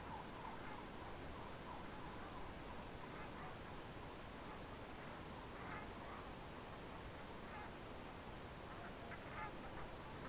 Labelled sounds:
Brant Goose (Branta bernicla)
- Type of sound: nocturnal flight call
- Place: Great Britain (near Wallington), Greater London, England, United Kingdom
- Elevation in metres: 80
- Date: 2020-04-02 22:16
- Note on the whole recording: Unmodified. Recorded at night using Tascam DR-05x recorder and a Depusheng Shotgun Microphone. Flew over a heavily populated suburban area of London